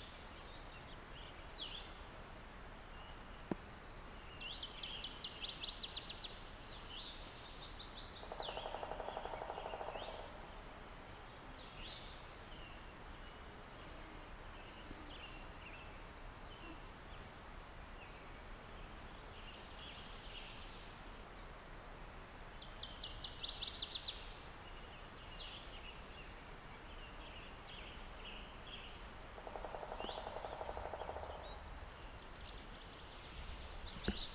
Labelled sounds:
American Three-toed Woodpecker (Picoides dorsalis)
- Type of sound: drumming